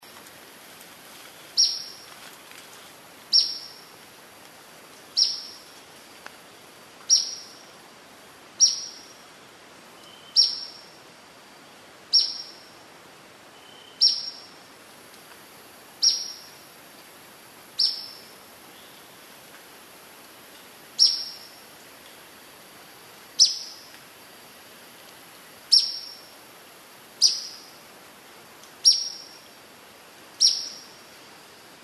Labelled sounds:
Ornate Flycatcher (Myiotriccus ornatus)
- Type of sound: call
- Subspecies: phoenicurus
- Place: Bosque Protector Colonso, Tena, Napo, Ecuador
- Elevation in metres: 1350
- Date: 2011-12-11 17:00